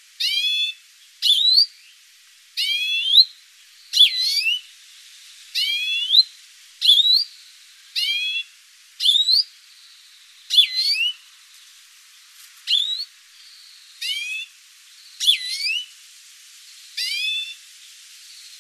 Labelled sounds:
European Greenfinch (Chloris chloris)